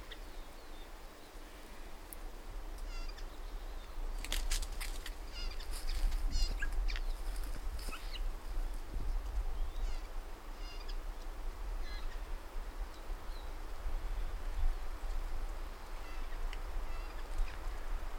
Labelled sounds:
Eurasian Jay (Garrulus glandarius)